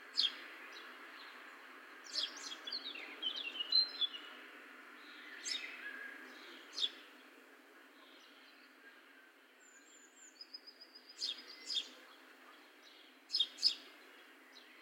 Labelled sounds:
House Sparrow (Passer domesticus)